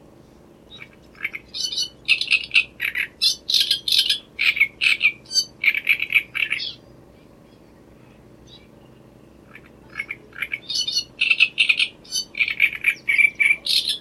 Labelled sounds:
Great Reed Warbler (Acrocephalus arundinaceus)
- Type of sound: song